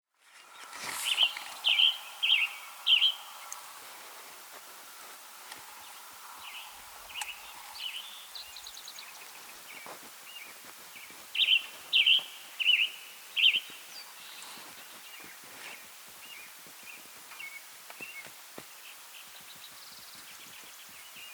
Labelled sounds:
Western Tanager (Piranga ludoviciana)
- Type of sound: song
- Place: Stonewall, Las Animas Cty, Colorado, United States
- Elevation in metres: 2300
- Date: 2018-06-21 14:26